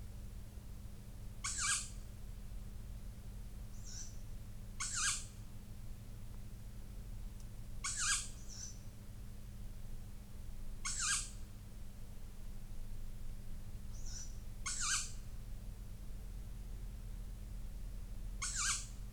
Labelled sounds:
Tawny Owl (Strix aluco)
- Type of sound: call